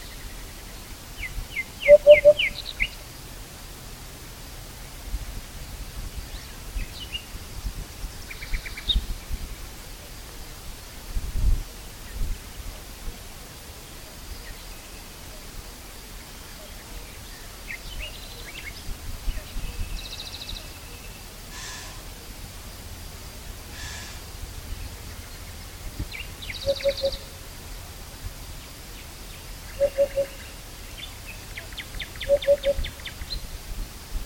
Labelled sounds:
Eurasian Hoopoe (Upupa epops)
- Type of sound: song